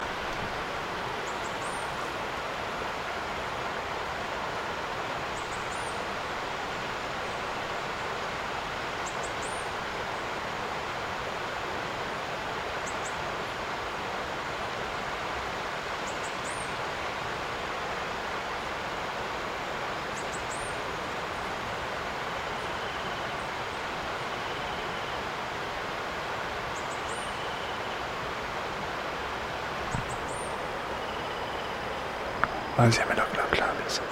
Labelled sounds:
Black-and-gold Tanager (Bangsia melanochlamys)
- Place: La Frijolera. Ventanas. Valdivia-Antioquia, Colombia
- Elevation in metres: 1700
- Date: 2008-06-05 15:35